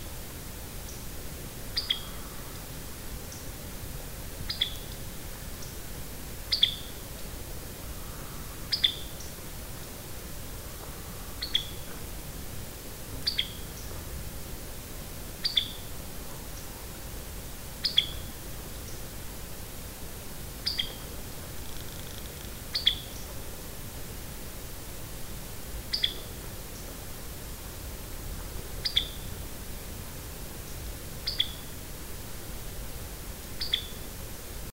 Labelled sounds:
Summer Tanager (Piranga rubra)
- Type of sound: call